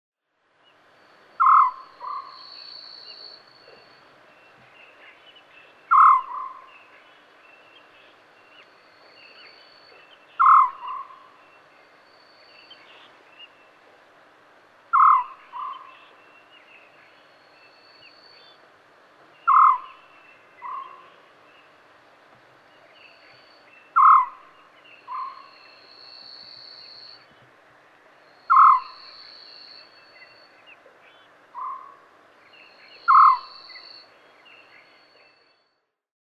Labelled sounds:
African Scops Owl (Otus senegalensis)
- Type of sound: song
- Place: Halali camp, Etosha National Park, Namibia
- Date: 2016-11-14 5:00